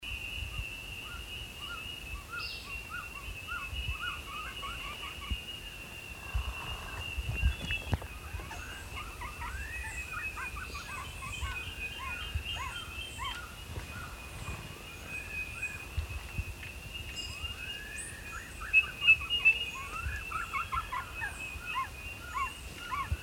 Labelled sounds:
Masked Trogon (Trogon personatus)
- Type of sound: females
- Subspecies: sanctaemartae
- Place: Magdalena: San Lorenzo ridge, Sierra Nevada de Santa Marta 2400 call, song, calls and songs of 3 males and, Colombia
- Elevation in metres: 2
- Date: 2007-02-13 07:55